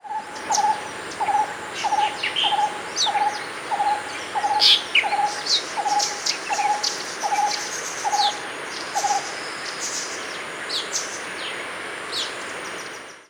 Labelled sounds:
Brown-headed Barbet (Psilopogon zeylanicus)
- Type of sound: call
- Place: Keezhanthoor, Idukki, Kerala, India
- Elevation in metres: 600
- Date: 2022-07-23 08:30